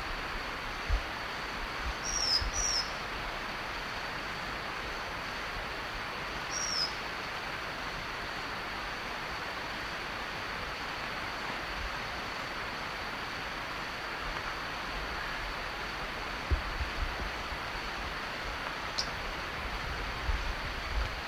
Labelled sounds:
Cinnamon-chested Flycatcher (Ficedula buruensis)
- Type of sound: call